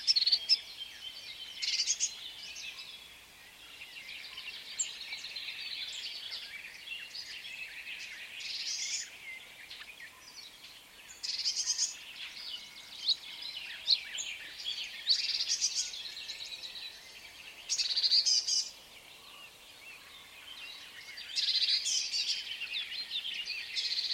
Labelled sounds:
Red-backed Shrike (Lanius collurio)